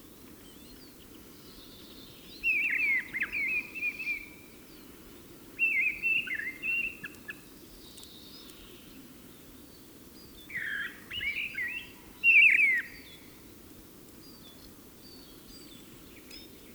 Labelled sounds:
Mistle Thrush (Turdus viscivorus)
- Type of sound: song